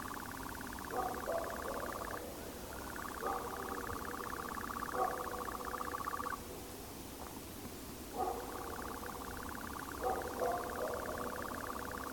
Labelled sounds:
European Nightjar (Caprimulgus europaeus)